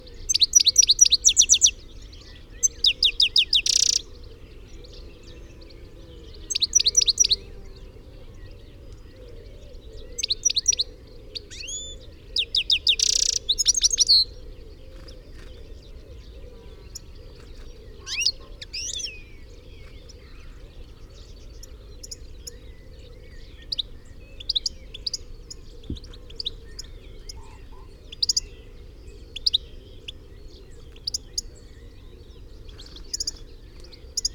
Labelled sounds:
European Goldfinch (Carduelis carduelis)
- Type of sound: call, flight call, song
- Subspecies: carduelis
- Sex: male
- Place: Ryedale District (near Helperthorpe), North Yorkshire, England, United Kingdom
- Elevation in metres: 80
- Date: 2010-05-22 06:32
- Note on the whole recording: Goldfinch call and song ... not filtered ... parabolic